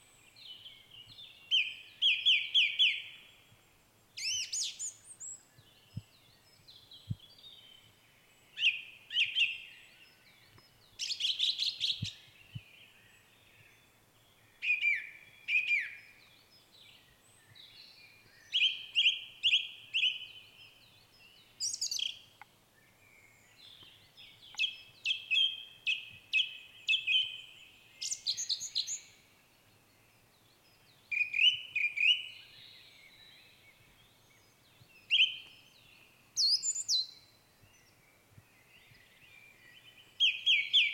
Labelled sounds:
Song Thrush (Turdus philomelos)
- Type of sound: song
- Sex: male
- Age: adult
- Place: Arrondissement de Saint-Girons (near Bethmale), Ariège, Occitanie, France
- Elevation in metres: 1300
- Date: 2021-03-23 20:00
- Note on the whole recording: Recorded with a Sennheiser ME66 connected to a ZOOM H4n. Singing at the top of a white fir